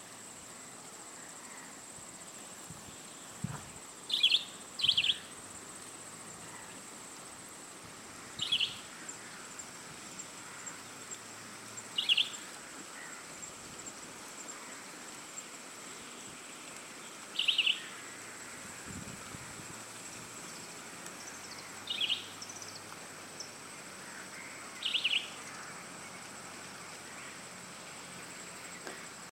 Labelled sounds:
Sombre Greenbul (Andropadus importunus)
- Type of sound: song